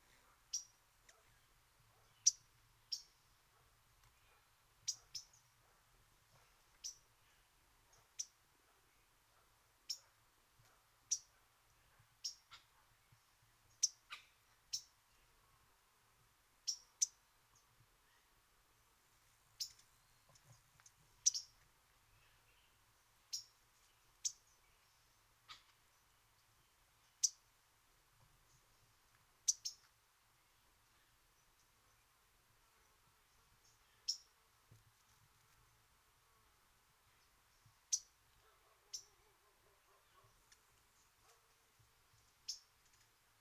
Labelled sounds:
Rose-bellied Bunting (Passerina rositae)
- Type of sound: call